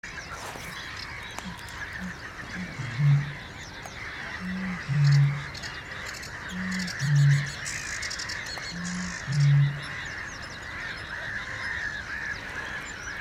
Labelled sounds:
Eurasian Bittern (Botaurus stellaris)
- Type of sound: song
- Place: Alatyr, Russian Federation
- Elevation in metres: 80
- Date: 2018-05-23 04:30